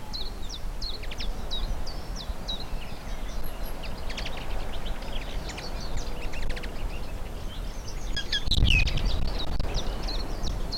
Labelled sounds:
Common Linnet (Linaria cannabina)